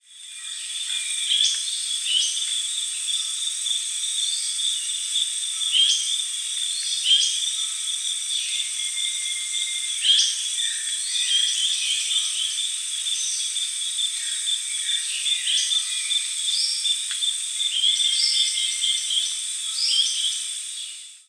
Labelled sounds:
Buff-vented Bulbul (Iole crypta)
- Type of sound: call
- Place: Panti Bird Sanctuary, Johor, Malaysia
- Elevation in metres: 10
- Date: 2019-05-26 08:30